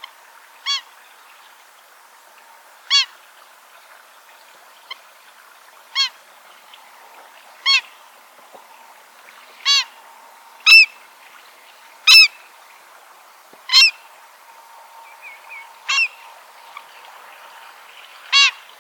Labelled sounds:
Black-winged Stilt (Himantopus himantopus)
- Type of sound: alarm call